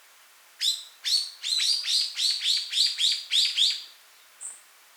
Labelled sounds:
Brown-eared Bulbul (Hypsipetes amaurotis)
- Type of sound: call
- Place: Cross Island Track, Yaeyama-gun, Okinawa, Japan
- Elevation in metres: 60
- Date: 2017-03-16 11:00